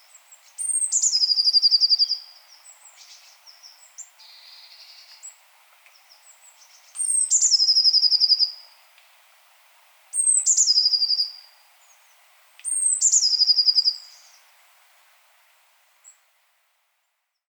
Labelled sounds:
Eurasian Blue Tit (Cyanistes caeruleus)
- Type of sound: song